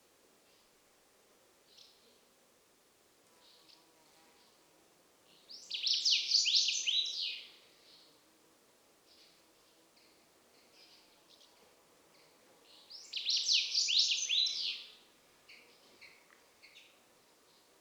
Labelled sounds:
House Bunting (Emberiza sahari)
- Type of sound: song